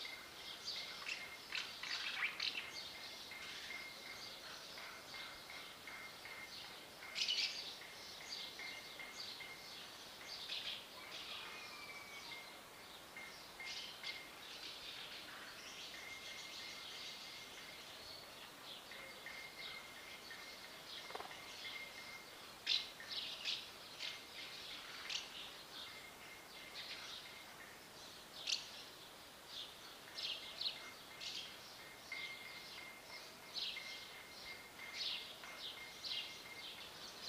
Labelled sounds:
Common House Martin (Delichon urbicum)
- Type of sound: song